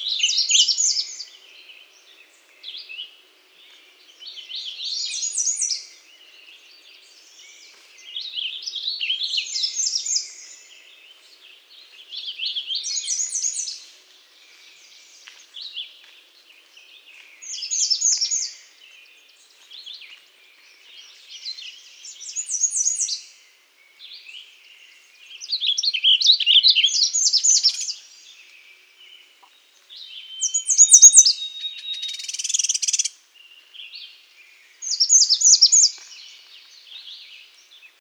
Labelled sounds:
Warbling Vireo (Vireo gilvus)
- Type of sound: song